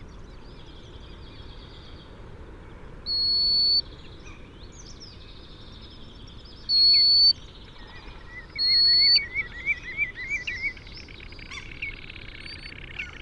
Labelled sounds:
Common Sandpiper (Actitis hypoleucos)